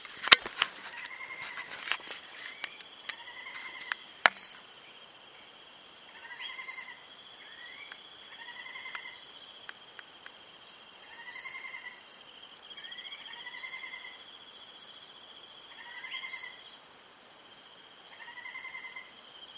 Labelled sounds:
White-crowned Tapaculo (Scytalopus atratus)